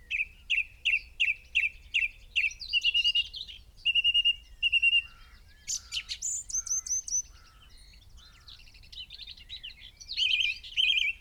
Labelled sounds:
Song Thrush (Turdus philomelos)
- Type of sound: song